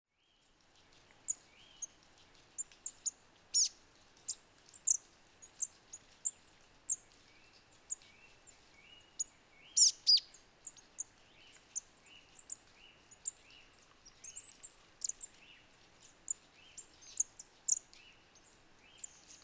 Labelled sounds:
Grey Crested Tit (Lophophanes dichrous)